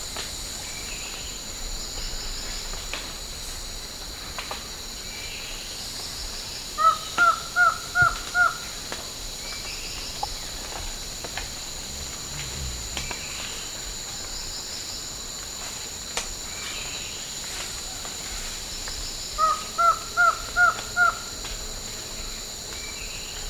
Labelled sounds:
White-shouldered Antshrike (Thamnophilus aethiops)